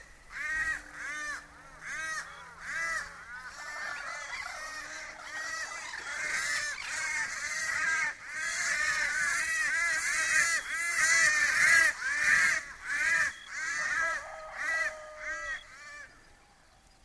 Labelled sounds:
Cuban Palm Crow (Corvus minutus)
- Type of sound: call
- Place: 3km south of Najasa, Camaguey, Cuba
- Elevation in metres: 123
- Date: 2010-12-08 06:12
- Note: initially perched, then several flying